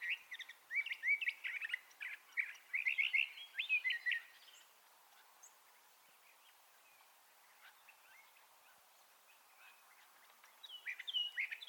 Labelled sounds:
Curve-billed Thrasher (Toxostoma curvirostre)
- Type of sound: song